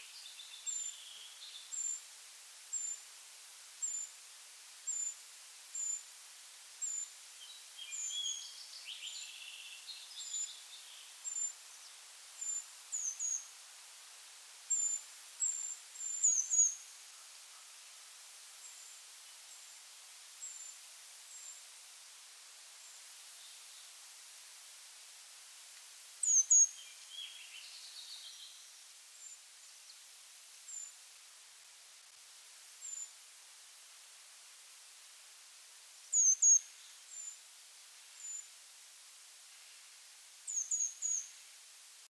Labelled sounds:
Brown Creeper (Certhia americana)
- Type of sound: call